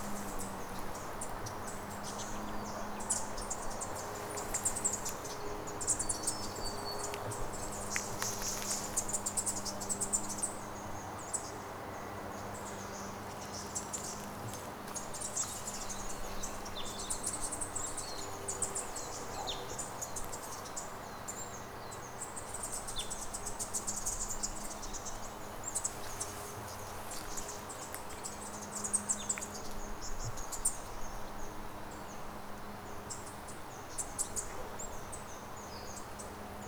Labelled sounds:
Striated Thornbill (Acanthiza lineata)
- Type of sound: call